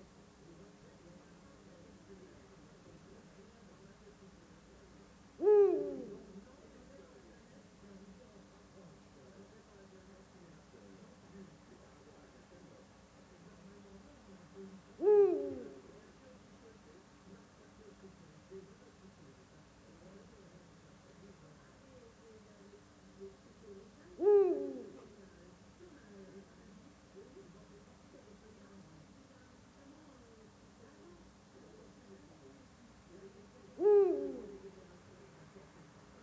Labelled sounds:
Eurasian Eagle-Owl (Bubo bubo)
- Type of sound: song